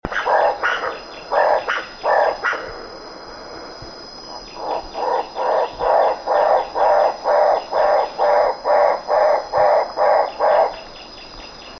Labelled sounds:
Knysna Turaco (Tauraco corythaix)
- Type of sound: call
- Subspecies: phoebus
- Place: South Africa Magoebaskloof, South Africa
- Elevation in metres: 1200
- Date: 2009-12-22 8:03